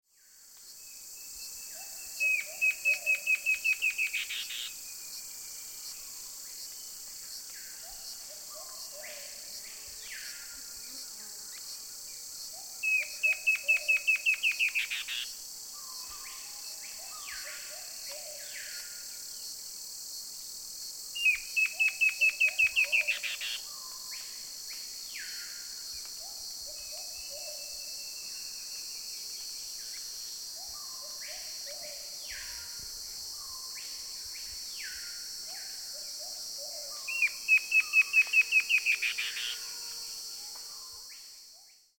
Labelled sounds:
Spix's Warbling Antbird (Hypocnemis striata)
- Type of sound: song
- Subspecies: implicata
- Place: Borba, Amazonas, Brazil
- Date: 2009-07-16